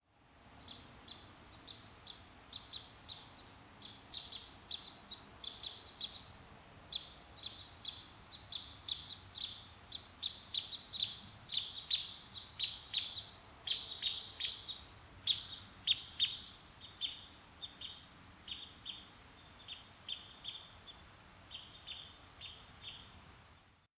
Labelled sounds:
Parrot Crossbill (Loxia pytyopsittacus)
- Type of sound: flight call
- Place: Innertavle östra, Umeå Municipality, Västerbottens län, Sweden
- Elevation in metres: 20
- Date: 2021-03-14 09:00